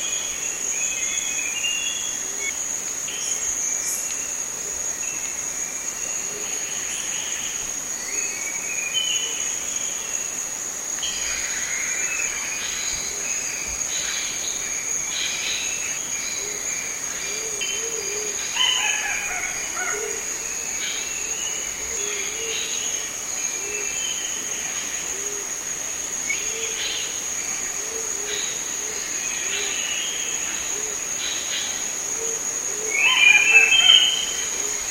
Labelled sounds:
Spot-tailed Sparrowhawk (Accipiter trinotatus)
- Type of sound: call